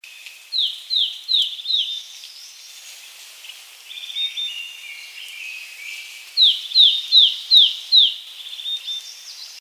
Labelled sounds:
Green-backed Tit (Parus monticolus)
- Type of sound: song
- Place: Foping Nature Reserve, Qinling Mountains, Shaanxi, China
- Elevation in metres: 1600
- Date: 2009-04-13